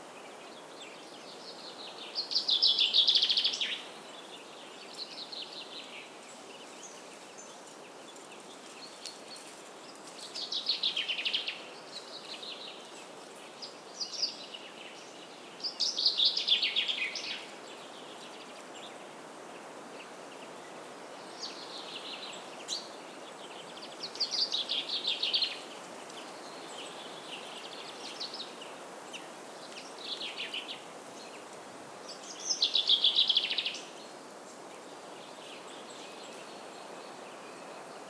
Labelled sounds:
Common Chaffinch (Fringilla coelebs)
- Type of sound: song